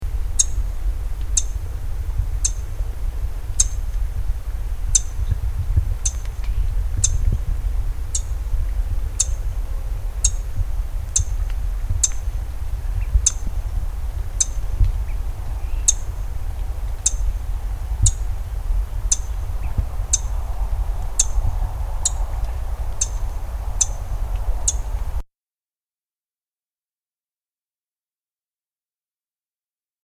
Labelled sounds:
Striped Sparrow (Oriturus superciliosus)
- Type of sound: call
- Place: Mex, Edomex, Rancho Jesus maria, Mexico
- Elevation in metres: 2400
- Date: 2011-08-27